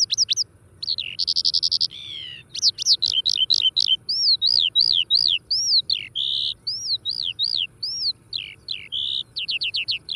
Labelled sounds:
Eurasian Skylark (Alauda arvensis)
- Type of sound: song